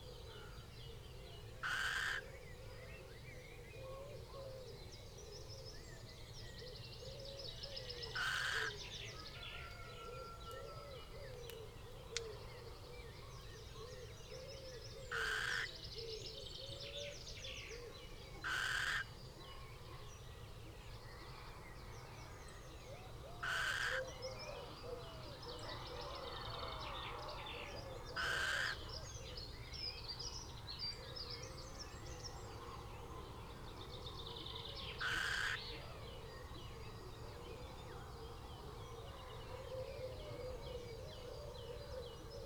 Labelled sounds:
Little Owl (Athene noctua)
- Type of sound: call